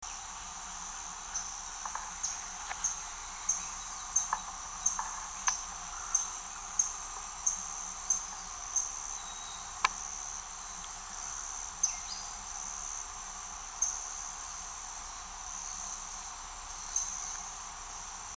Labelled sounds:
Yellow-browed Tody-Flycatcher (Todirostrum chrysocrotaphum)
- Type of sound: call
- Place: Purus River, Boca do Acre, State of Amazonas, Brazil
- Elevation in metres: 150
- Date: 2016-05-20 08:00
- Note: FCF01767 - Fonoteca Casa da Floresta